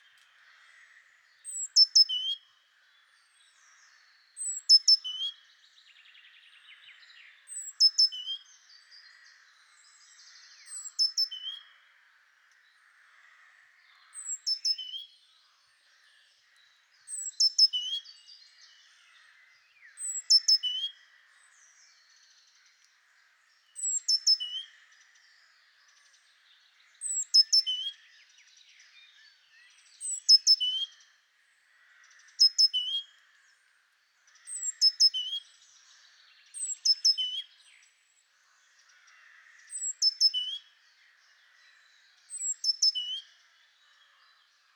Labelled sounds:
Great Tit (Parus major)
- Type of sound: song
- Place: Arrondissement de Montbard (near Chassey), Côte-d'Or, Bourgogne-Franche-Comté, France
- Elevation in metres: 320
- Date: 2023-05-27 07:30